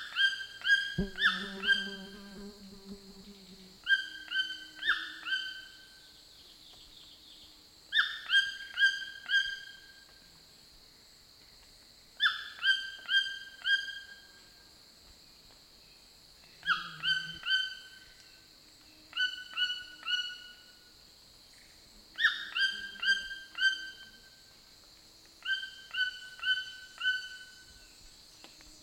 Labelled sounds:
White-throated Toucan (Ramphastos tucanus)